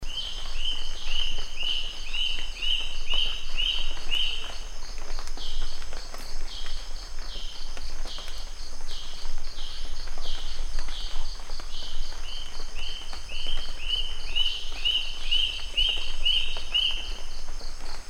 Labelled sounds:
Rusty-breasted Cuckoo (Cacomantis sepulcralis)
- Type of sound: song
- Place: Palau Batudaka, Togian Islands, nr Taningkola, Indonesia
- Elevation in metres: 30
- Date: 2011-06-20 06:40
- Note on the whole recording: birds not seen - two birds calling on this cut